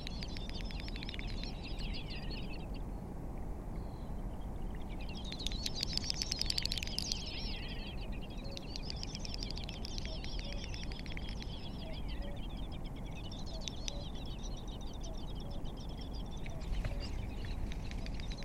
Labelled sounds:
Great Snipe (Gallinago media)